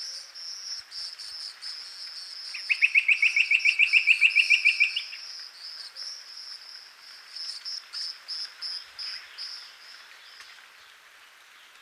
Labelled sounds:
Point-tailed Palmcreeper (Berlepschia rikeri)
- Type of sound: song